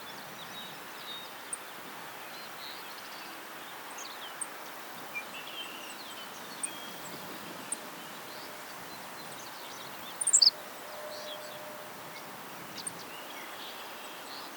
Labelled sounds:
Henslow's Sparrow (Centronyx henslowii)